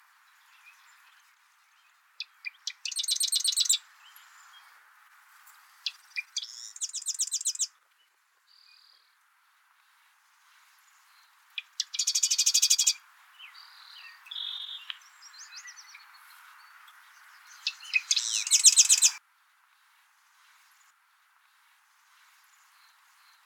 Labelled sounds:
Marsh Wren (Cistothorus palustris)
- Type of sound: song
- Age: adult
- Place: Swan Lake, Victoria, Vancouver Island, BC, Canada
- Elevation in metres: 10
- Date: 2022-05-07 17:00
- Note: Several calls from single individual near the lollipop boardwalk at Swan Lake Nature Sanctuary